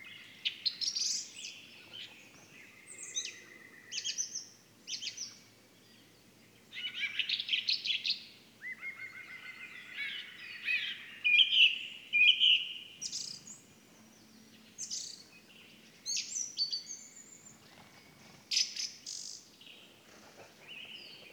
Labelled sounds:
Song Thrush (Turdus philomelos)
- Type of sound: song